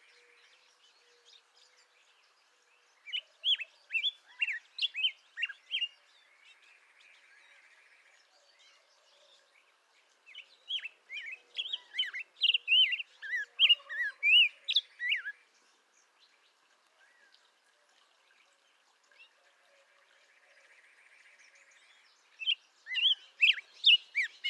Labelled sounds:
Black-headed Grosbeak (Pheucticus melanocephalus)
- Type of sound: song